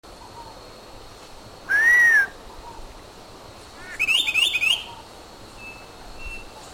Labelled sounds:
Helmeted Manakin (Antilophia galeata)
- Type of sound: vocalizacao
- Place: Leopoldo de Bulhões, Goiás, Brazil
- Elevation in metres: 1
- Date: 2008-06-11 08:00
- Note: Espécie vocalizando perto do ninho - Nascente do Rio dos Bois de Leopoldo de Bulhões